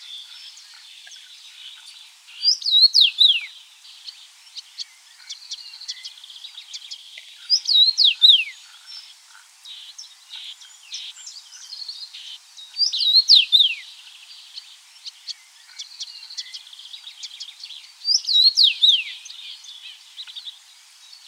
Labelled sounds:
Common Rosefinch (Carpodacus erythrinus)
- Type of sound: song